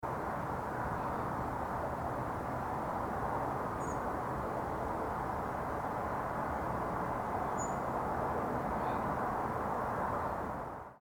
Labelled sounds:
European Robin (Erithacus rubecula)
- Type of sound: nocturnal flight call
- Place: Pihlajamäki, Helsinki, Uusimaa, Finland
- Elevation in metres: 40
- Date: 2020-10-11 22:26